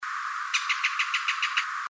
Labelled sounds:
Ringed Kingfisher (Megaceryle torquata)
- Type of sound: alarm call
- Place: Reserva Ecológica Costanera Norte, RECN, Argentina
- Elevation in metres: 10
- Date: 2016-06-17 15:30